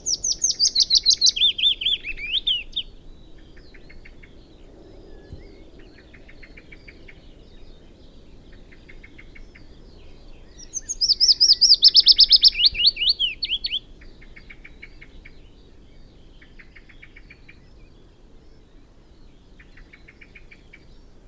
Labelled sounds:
Willow Warbler (Phylloscopus trochilus)
- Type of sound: song